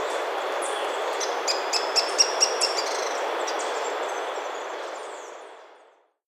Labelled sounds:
Plumbeous-crowned Tyrannulet (Phyllomyias plumbeiceps)
- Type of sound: call, song
- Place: Santuario de Flora y Fauna Otún-Quimbaya, Pereira, Risaralda, Colombia
- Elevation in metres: 1700
- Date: 2018-11-14 09:00
- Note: with a mixed flock